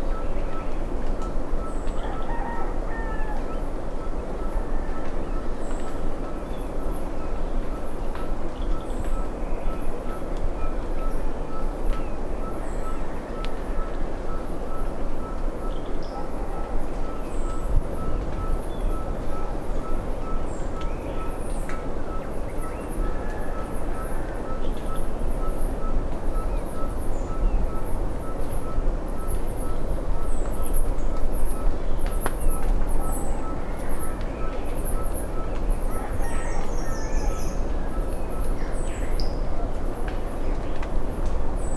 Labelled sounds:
Cloud-forest Pygmy Owl (Glaucidium nubicola)
- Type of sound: song